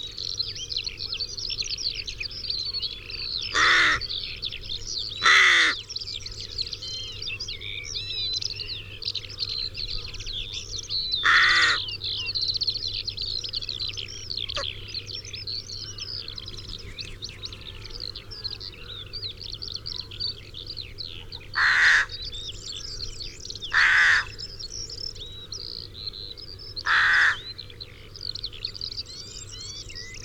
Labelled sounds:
Rook (Corvus frugilegus)